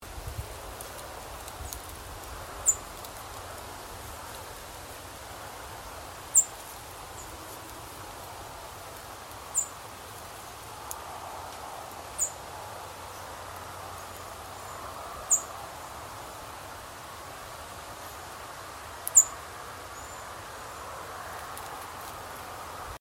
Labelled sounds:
American Tree Sparrow (Spizelloides arborea)
- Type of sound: call
- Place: Tama (near Burlington), Des Moines, Iowa, United States
- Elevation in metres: 220
- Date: 2018-12-11 15:30